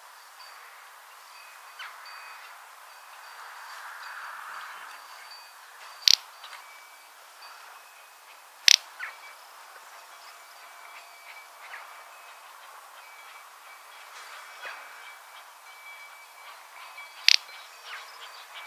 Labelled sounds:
Little Bustard (Tetrax tetrax)
- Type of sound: song